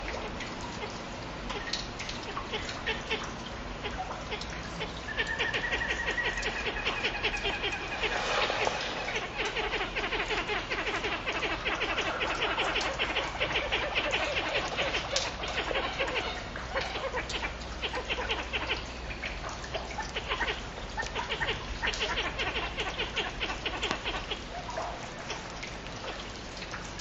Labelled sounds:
Pied-billed Grebe (Podilymbus podiceps)
- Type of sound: call, song
- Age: adult
- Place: Puente Angachilla, Valdivia Province, Los Ríos, Chile
- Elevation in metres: 0
- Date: 2023-07-09 12:00